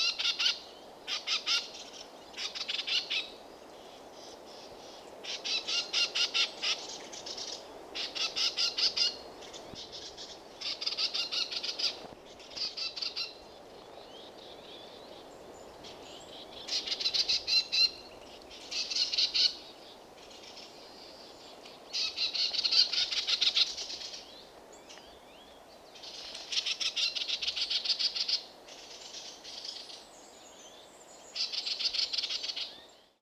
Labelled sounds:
Krüper's Nuthatch (Sitta krueperi)
- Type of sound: call